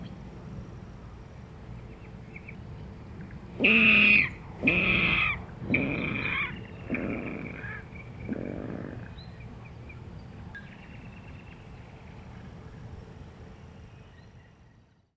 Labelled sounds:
Water Rail (Rallus aquaticus)
- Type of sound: call
- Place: Berlin, Berlin, Germany
- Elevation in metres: 70
- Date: 2012-05-20 00:00